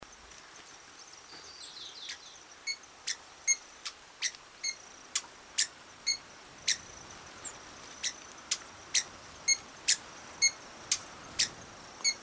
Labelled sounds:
Hooded Visorbearer (Augastes lumachella)
- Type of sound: song
- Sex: male
- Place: Morro do Pai Inácio, Chapada Diamantina, Bahia, Brazil
- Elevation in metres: 1100
- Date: 2002-07-16 17:19
- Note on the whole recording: campo rupestre - probably same bird as recorded in XC329796 and XC329797